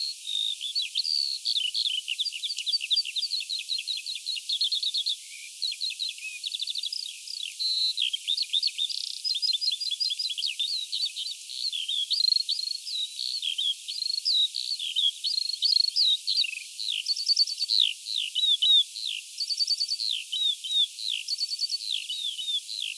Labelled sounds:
Eurasian Skylark (Alauda arvensis)